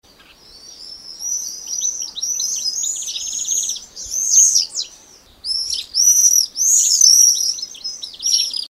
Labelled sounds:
Common Swift (Apus apus)
- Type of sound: call
- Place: Chateau de Camon, Camon, France
- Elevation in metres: 300
- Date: 2011-05-10
- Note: Several of these loud screamers would whistle past as it got closer to roosting time